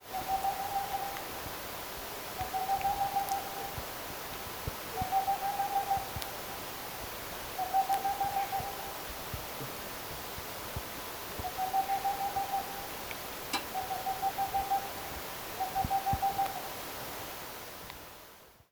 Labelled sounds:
Boreal Owl (Aegolius funereus)
- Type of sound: song
- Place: Kolsätt, Jollars, Sweden
- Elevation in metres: 360
- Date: 2022-02-26 18:30